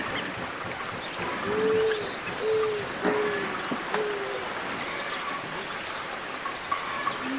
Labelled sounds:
Eared Dove (Zenaida auriculata)
- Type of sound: song
- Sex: male
- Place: Rio do Campo, Santa Catarina, Brazil
- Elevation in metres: 650
- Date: 2011-07-20 11:45